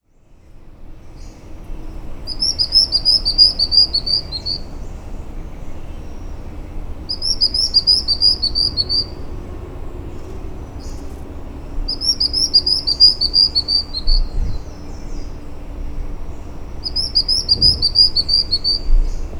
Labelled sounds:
White-bibbed Antbird (Myrmoderus loricatus)
- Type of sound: song
- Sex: male
- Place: Rio Piracicaba, Minas Gerais, Brazil
- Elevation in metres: 750
- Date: 2016-02-04 07:30
- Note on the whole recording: ID 100% certain; no filter; perched on dry stick on the ground, 1m from mic; the individual remained singing for longer period; I did not see the other individual which arrived afterwards. Atlantic semi-deciduous secondary forest. Recorded with ZOOM H5n and Sennheiser ME66 shotgun mic